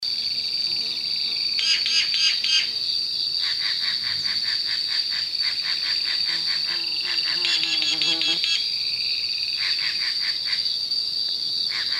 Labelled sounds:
Inca Jay (Cyanocorax yncas)
- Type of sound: call
- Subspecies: longirostris
- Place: Zamora-Chinchipe: SE Zumba: turnoff to Chito on La Chonta - El Chorro road, Ecuador
- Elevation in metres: 1150
- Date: 2004-02-11 18:41